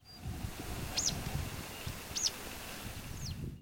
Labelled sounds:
Citrine Wagtail (Motacilla citreola)
- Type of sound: call
- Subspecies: citreola
- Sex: male
- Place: Alykel Airport, Krasnoyarskiy kray, Russian Federation
- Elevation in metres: 150
- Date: 2015-07-08 08:00